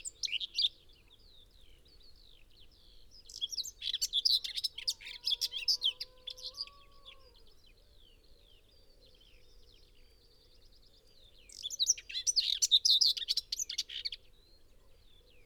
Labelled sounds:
Common Whitethroat (Curruca communis)
- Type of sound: song